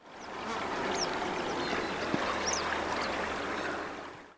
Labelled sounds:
Western Yellow Wagtail (Motacilla flava)
- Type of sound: call, song
- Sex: male
- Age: adult
- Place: Alykel Airport, Krasnoyarskiy kray, Russian Federation
- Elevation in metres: 150
- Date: 2018-06-25 06:15
- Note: Male without supercilium